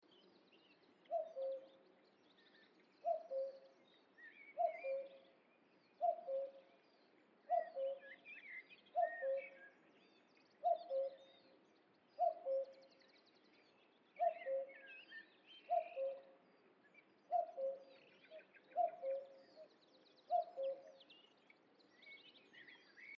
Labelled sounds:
Common Cuckoo (Cuculus canorus)
- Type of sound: call, song
- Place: Tierras Altas (near San Pedro Manrique), Soria, Castile and León, Spain
- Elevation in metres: 1100
- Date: 2014-05-21 07:00
- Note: Recorded in a wooded valley. I imagine this is some kind of wood pigeon? Thanks!